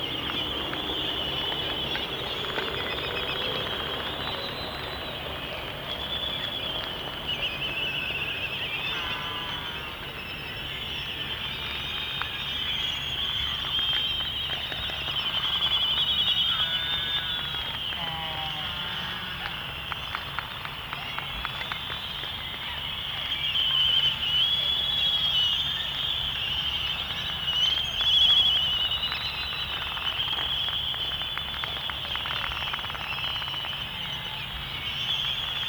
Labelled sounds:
Laysan Albatross (Phoebastria immutabilis)